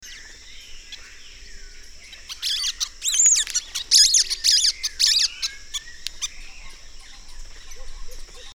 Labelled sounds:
Sulphur-bellied Flycatcher (Myiodynastes luteiventris)
- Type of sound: call
- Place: El Cortijo del Lago, Santa Cruz de Yojoa, Departamento de Cortés, Honduras
- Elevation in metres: 650
- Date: 2019-07-07 05:38